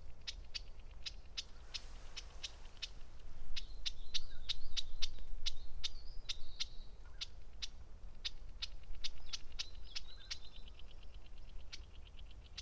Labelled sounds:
Brown Bush Warbler (Locustella luteoventris)